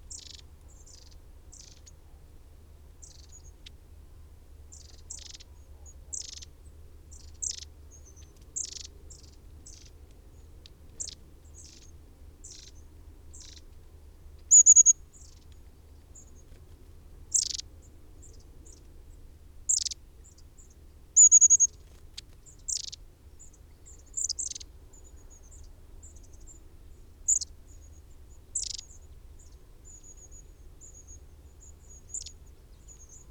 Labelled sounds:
Long-tailed Tit (Aegithalos caudatus)
- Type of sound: call